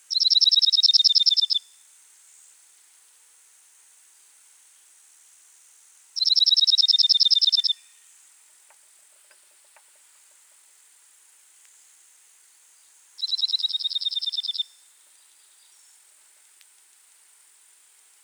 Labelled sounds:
Dark-eyed Junco (Junco hyemalis)
- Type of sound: song